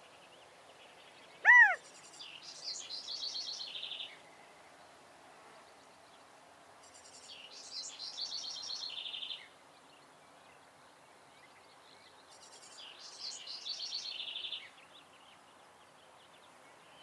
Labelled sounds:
California Quail (Callipepla californica)
- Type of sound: call